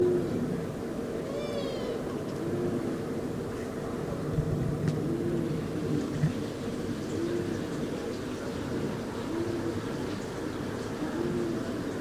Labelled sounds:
Long-eared Owl (Asio otus)
- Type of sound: call
- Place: Driel, Overbetuwe, Gelderland, Netherlands
- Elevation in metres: 10
- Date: 2018-04-28 21:30